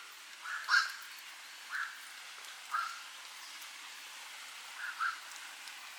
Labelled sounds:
Black-crowned Night Heron (Nycticorax nycticorax)
- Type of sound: flight call
- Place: Zoologico UFMT, Cuiabá, Mato Grosso, Brazil
- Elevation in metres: 170
- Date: 2017-04-01 17:00